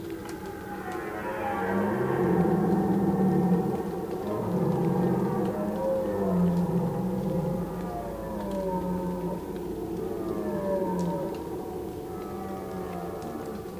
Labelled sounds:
Tawny Owl (Strix aluco)